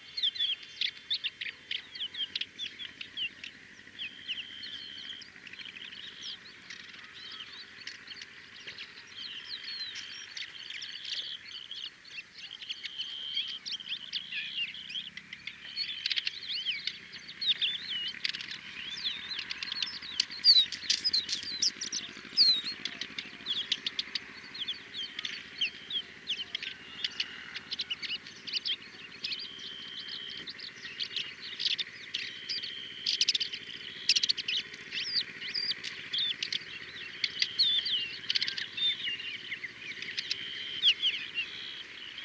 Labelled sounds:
Desert Wheatear (Oenanthe deserti)
- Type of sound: song